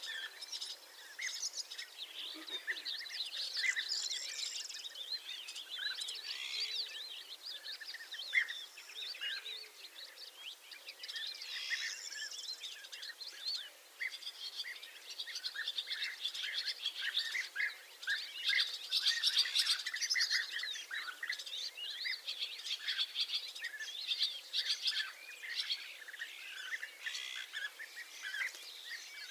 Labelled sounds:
European Bee-eater (Merops apiaster)